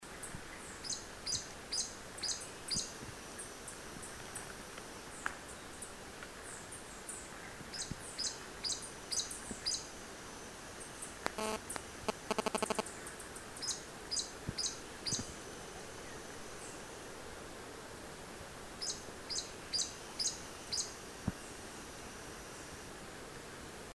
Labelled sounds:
Brown Violetear (Colibri delphinae)
- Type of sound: call
- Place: Vereda El Morro, Miraflores, Boyacá, Colombia
- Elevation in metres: 1646
- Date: 2015-10-17 11:30